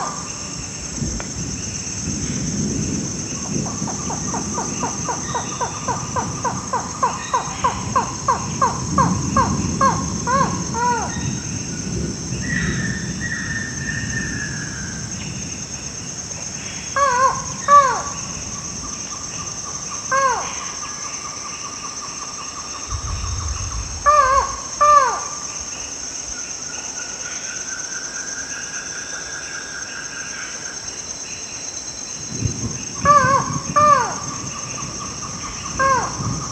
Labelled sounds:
Buckley's Forest Falcon (Micrastur buckleyi)
- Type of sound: song